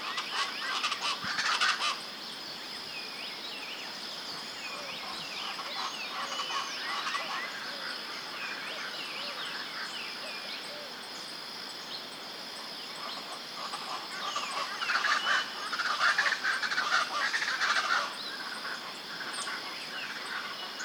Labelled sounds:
Speckled Chachalaca (Ortalis guttata)